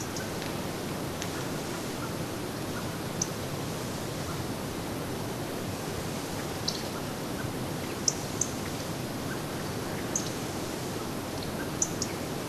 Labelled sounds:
European Robin (Erithacus rubecula)
- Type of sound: call